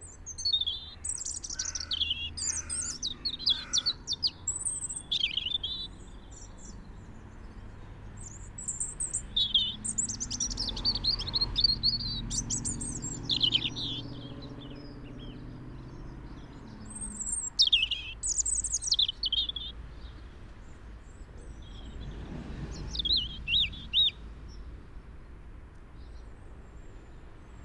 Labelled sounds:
European Robin (Erithacus rubecula)
- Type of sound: song